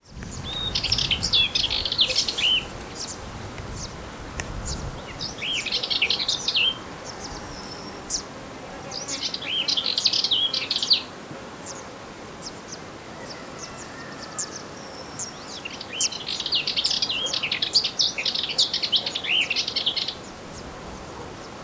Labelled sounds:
Sardinian Warbler (Curruca melanocephala)
- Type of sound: song
- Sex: male
- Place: Luz de Tavira (near Moncarapacho), Tavira, Faro District, Portugal
- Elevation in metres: 0
- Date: 2023-04-23 10:12